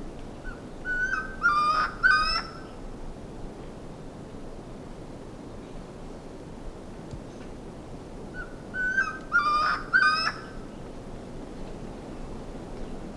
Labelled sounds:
Chestnut-crowned Antpitta (Grallaria ruficapilla)
- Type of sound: song